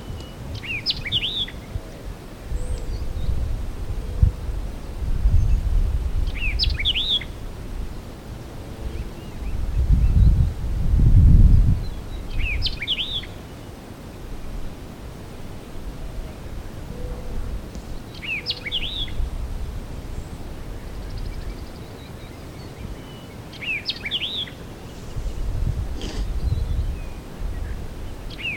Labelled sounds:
White-eyed Vireo (Vireo griseus)
- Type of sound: song